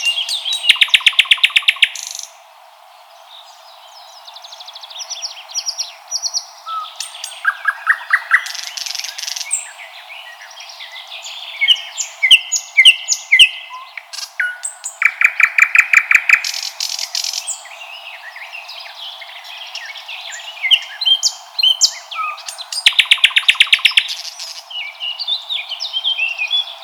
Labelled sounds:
Thrush Nightingale (Luscinia luscinia)
- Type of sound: song